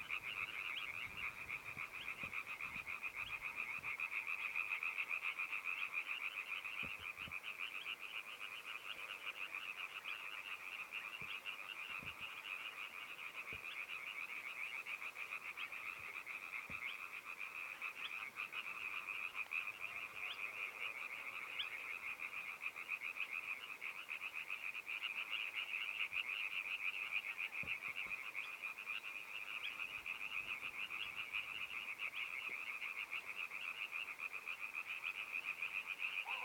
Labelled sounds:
Spotted Crake (Porzana porzana)
- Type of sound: song